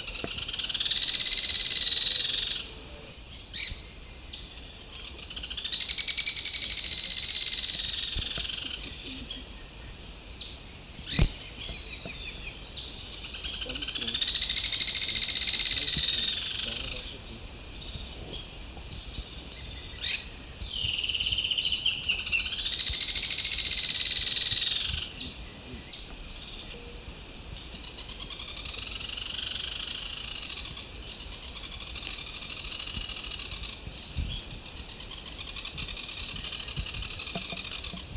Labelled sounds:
Buff-browed Foliage-gleaner (Syndactyla rufosuperciliata)